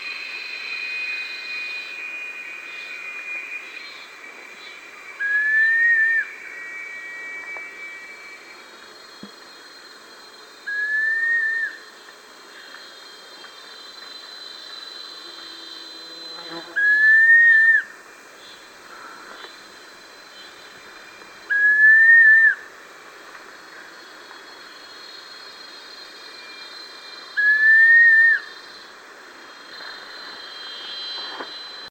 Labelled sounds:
Rufous-tailed Flatbill (Ramphotrigon ruficauda)
- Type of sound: song